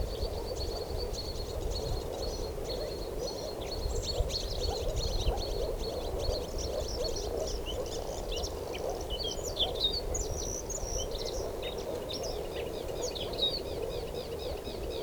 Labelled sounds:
Bluethroat (Luscinia svecica)
- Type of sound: song